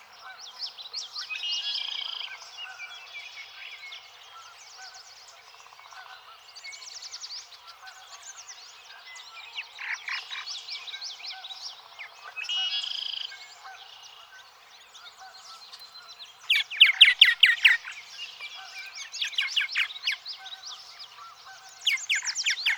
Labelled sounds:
Purple Martin (Progne subis)
- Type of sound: song